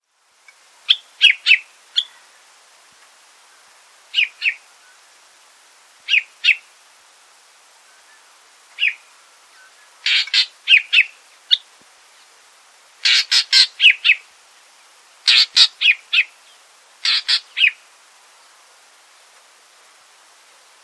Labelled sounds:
Fork-tailed Drongo (Dicrurus adsimilis)
- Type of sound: dawn song, song
- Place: Assegaai Trails, Grahamstown, Western District, Eastern Cape, South Africa
- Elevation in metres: 260
- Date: 2021-06-09 07:36
- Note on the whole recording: Easrly morning song from a bird in fairly open bush